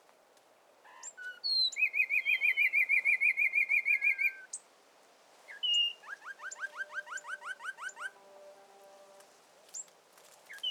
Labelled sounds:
Peruvian Wren (Cinnycerthia peruana)
- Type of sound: song